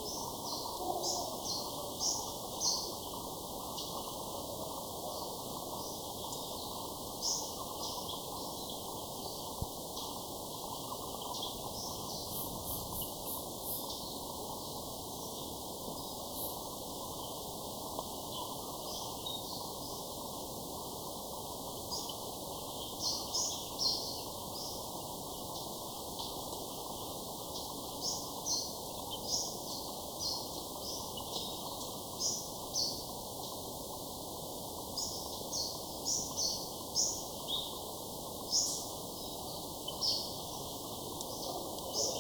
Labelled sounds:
White-tailed Crested Flycatcher (Elminia albonotata)
- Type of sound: call